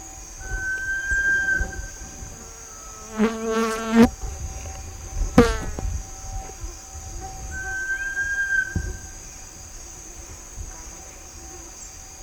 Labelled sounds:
Cinereous Tinamou (Crypturellus cinereus)
- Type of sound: call